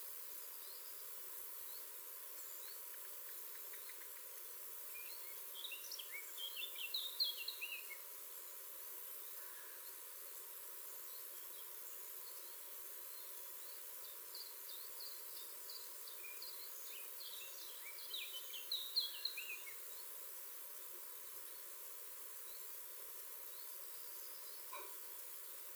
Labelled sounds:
Eurasian Blackcap (Sylvia atricapilla)
- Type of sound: song